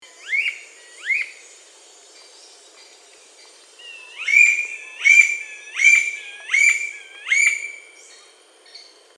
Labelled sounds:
Uniform Woodcreeper (Hylexetastes uniformis)
- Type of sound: song
- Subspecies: uniformis
- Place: Cristalino Jungle Lodge, MT, Brazil
- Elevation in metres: 250
- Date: 2009-10-06 09:00
- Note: song from a bird at an army antswarm